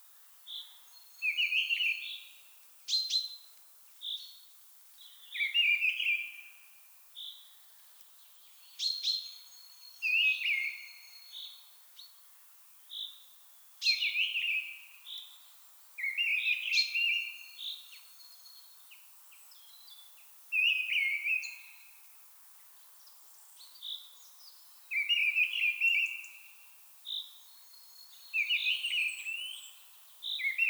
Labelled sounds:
Mistle Thrush (Turdus viscivorus)
- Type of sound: song